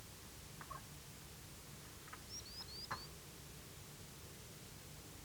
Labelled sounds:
Common Sandpiper (Actitis hypoleucos)
- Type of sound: nocturnal flight call
- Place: Tjele, Viborg Municipality, Central Denmark Region, Denmark
- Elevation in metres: 10
- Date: 2022-08-17 22:00